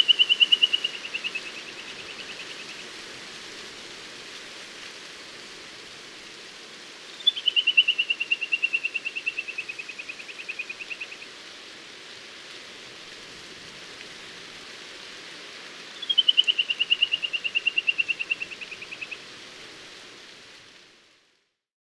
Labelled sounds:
Point-tailed Palmcreeper (Berlepschia rikeri)
- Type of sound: song